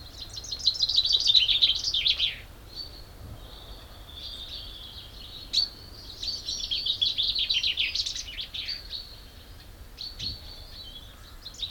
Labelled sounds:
Common Chaffinch (Fringilla coelebs)